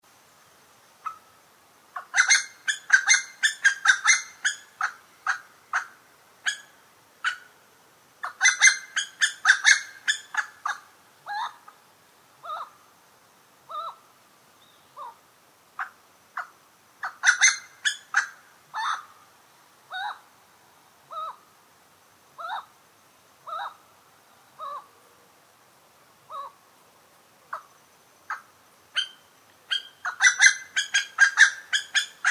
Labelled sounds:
Slaty-breasted Wood Rail (Aramides saracura)
- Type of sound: song
- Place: Rio Jaguari, Pedreira, São Paulo, Brazil
- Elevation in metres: 600
- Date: 2014-12-19 18:30